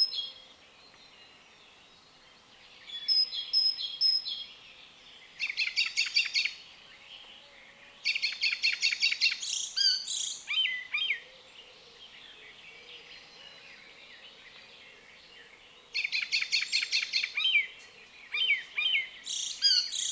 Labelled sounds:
Icterine Warbler (Hippolais icterina)
- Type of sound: song